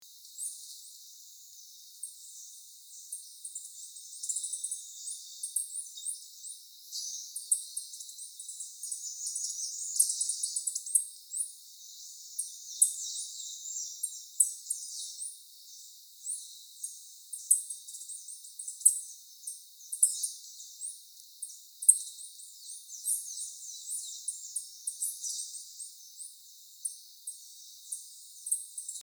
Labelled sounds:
Golden-winged Sparrow (Arremon schlegeli)
- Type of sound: call
- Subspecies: canidorsum
- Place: Parque Natural Gallineral, San Gil, Santander, Colombia
- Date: 2008-08-02 09:55
- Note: heavy stream and traffic noise filtered out